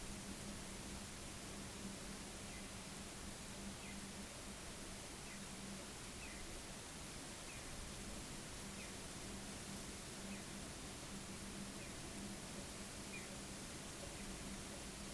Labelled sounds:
Eurasian Dotterel (Charadrius morinellus)
- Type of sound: nocturnal flight call
- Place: EIN Alta Garrotxa - Coll de Malrem, Spain
- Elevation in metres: 1100
- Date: 2020-09-03 06:30